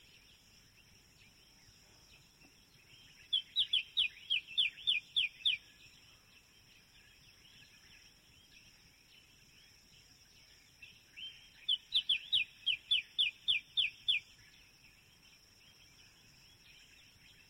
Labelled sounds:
Splendid Sunbird (Cinnyris coccinigastrus)
- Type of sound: song